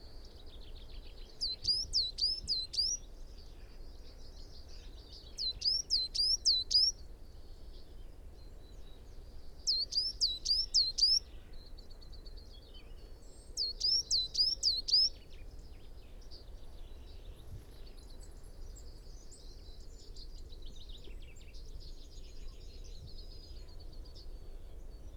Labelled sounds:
Coal Tit (Periparus ater)
- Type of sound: song